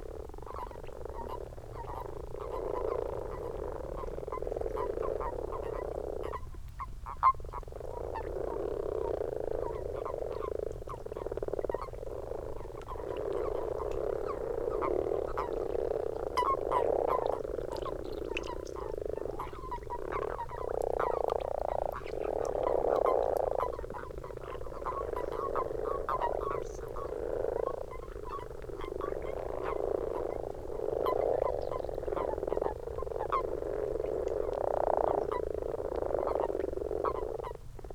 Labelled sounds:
Common Frog (Rana temporaria)
- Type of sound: advertisement call